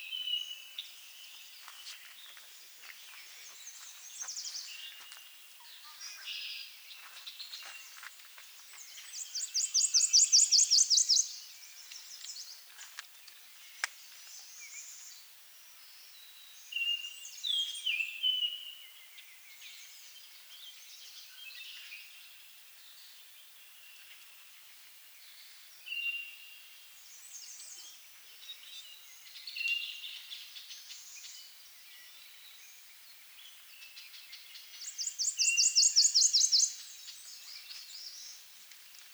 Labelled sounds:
Prothonotary Warbler (Protonotaria citrea)
- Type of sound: song